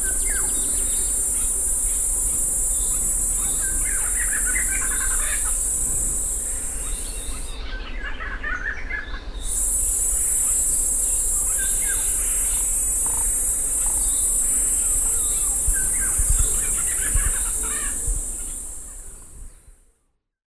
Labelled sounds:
Cameroon Greenbul (Arizelocichla montana)
- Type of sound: song